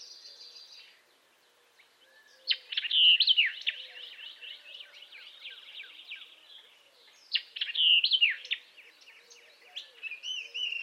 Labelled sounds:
White-eyed Vireo (Vireo griseus)
- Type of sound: song